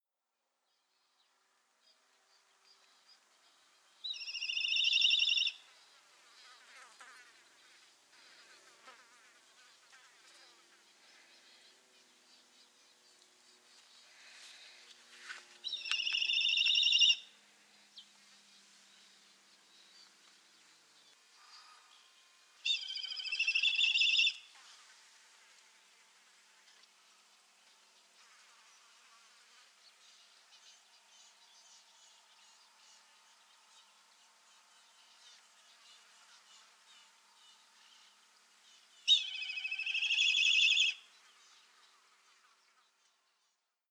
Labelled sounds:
Black Kite (Milvus migrans)
- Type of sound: call
- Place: Aljarafe (near Aznalcázar), Sevilla, Andalucía, Spain
- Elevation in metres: 0
- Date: 2018-08-02 11:59